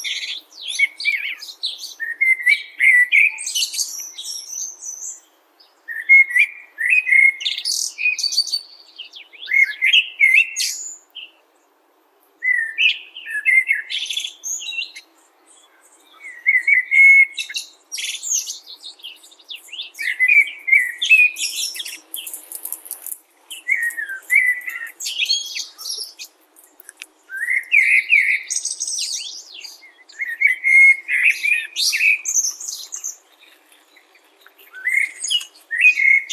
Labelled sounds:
Common Blackbird (Turdus merula)
- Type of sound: song